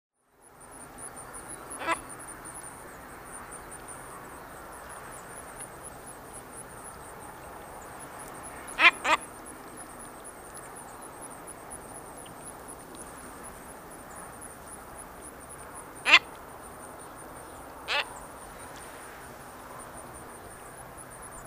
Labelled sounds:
White-faced Ibis (Plegadis chihi)
- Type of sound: call
- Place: Pintail Loop, Cameron Prairie NWR, Cameron Parish, LA, United States
- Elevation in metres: 0
- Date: 2016-12-17 11:24
- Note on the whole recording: four feeding